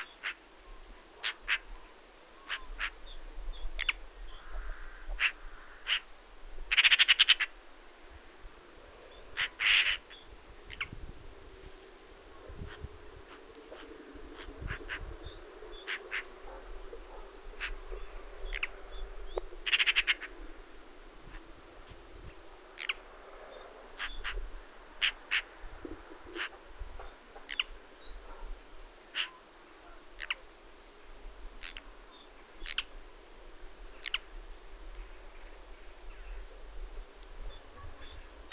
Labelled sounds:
Eurasian Magpie (Pica pica)
- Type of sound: alarm call